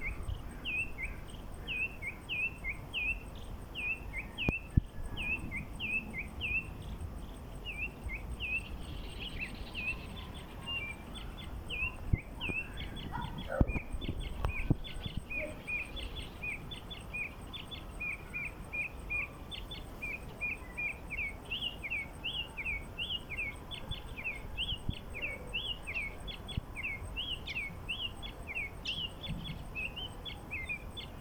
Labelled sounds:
African Thrush (Turdus pelios)
- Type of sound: song